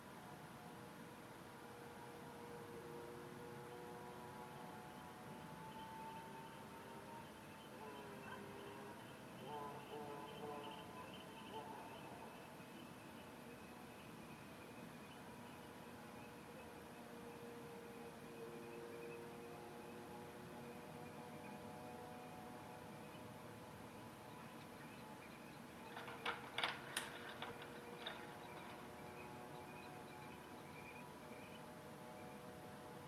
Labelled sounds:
Eurasian Stone-curlew (Burhinus oedicnemus)
- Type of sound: flight call, nocturnal flight call
- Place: Villelongue-de-la-Salanque, Pyrénées-Orientales, Occitanie, France
- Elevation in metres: 10
- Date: 2019-06-02 22:30